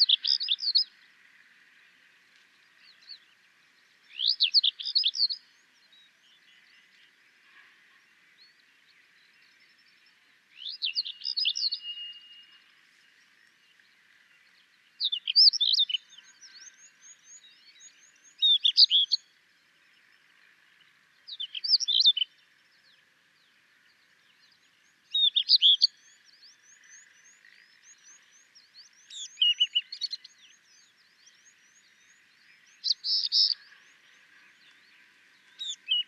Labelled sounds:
Sykes's Lark (Galerida deva)
- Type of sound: song